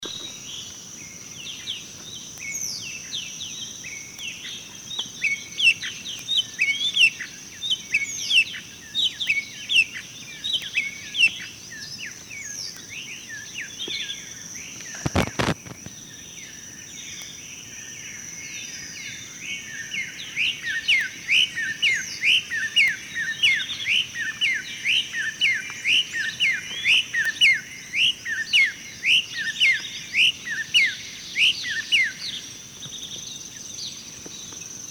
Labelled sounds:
Yellow-tailed Oriole (Icterus mesomelas)
- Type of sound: song
- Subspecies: taczanowskii
- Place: Manabí: Río Ayampe, Ecuador
- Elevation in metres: 25
- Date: 1990-12-30